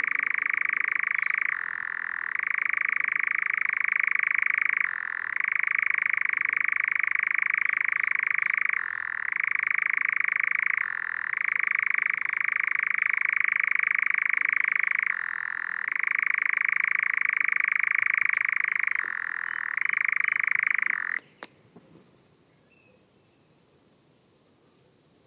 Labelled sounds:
European Nightjar (Caprimulgus europaeus)
- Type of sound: song